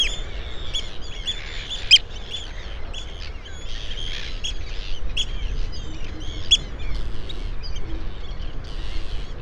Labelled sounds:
Eurasian Oystercatcher (Haematopus ostralegus)
- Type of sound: call
- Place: Tory Island, County Donegal, County Donegal, Ireland
- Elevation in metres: 10
- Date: 2021-06-05 13:00